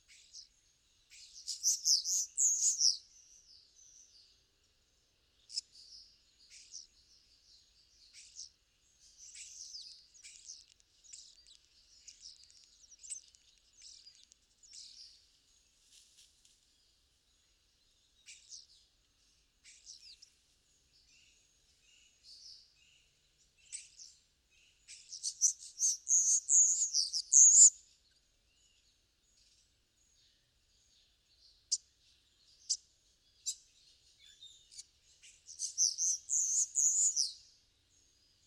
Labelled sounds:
Common Starling (Sturnus vulgaris)
- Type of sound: song